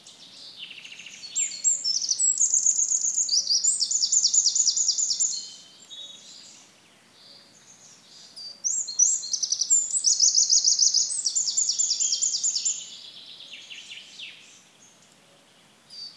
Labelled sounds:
Eurasian Wren (Troglodytes troglodytes)
- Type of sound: song